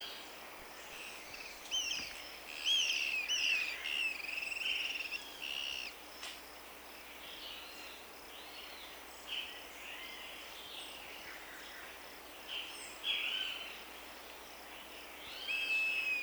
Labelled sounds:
Dusky-capped Flycatcher (Myiarchus tuberculifer)
- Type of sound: alarm call
- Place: Estrada do Limoeiro, Guapimirim, Rio de Janeiro, Brazil
- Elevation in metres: 190
- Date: 2013-11-03 08:33